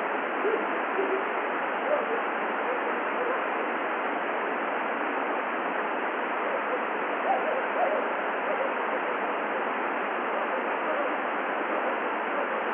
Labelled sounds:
African Wood Owl (Strix woodfordii)
- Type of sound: call